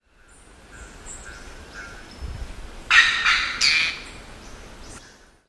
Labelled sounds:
Scarlet-horned Manakin (Ceratopipra cornuta)
- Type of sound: song
- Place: La Escalera, Bolívar, Venezuela
- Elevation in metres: 1400
- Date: 2015-02-11 11:00
- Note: With Bearded Bellbird